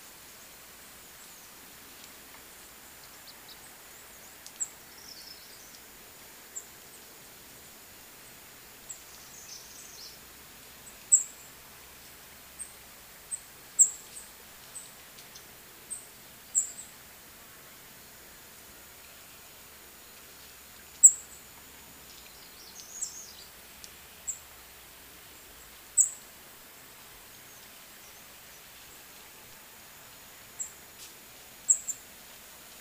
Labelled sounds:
Cape May Warbler (Setophaga tigrina)
- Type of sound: call